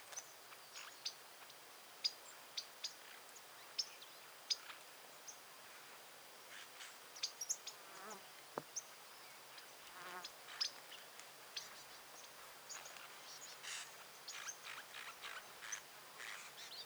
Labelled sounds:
Lark Sparrow (Chondestes grammacus)
- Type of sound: song